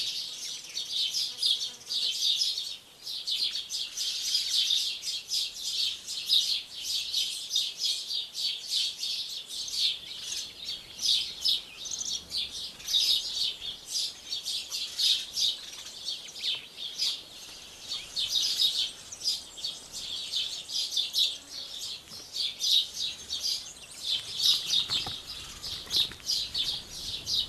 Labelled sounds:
House Sparrow (Passer domesticus)